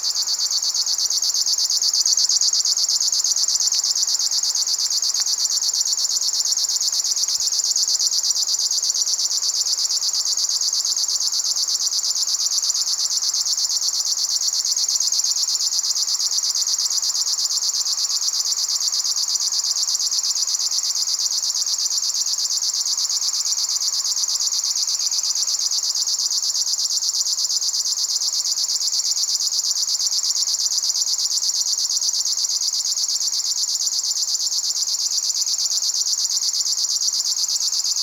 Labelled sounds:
River Warbler (Locustella fluviatilis)
- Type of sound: song